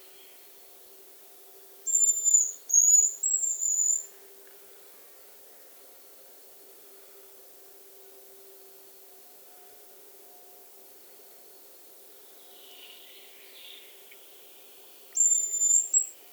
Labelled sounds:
Hazel Grouse (Tetrastes bonasia)
- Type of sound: song